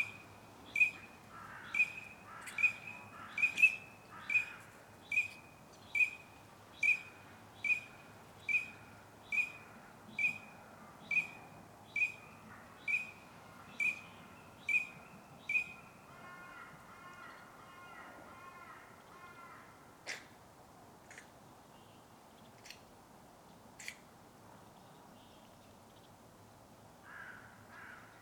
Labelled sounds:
Eurasian Teal (Anas crecca)
- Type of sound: call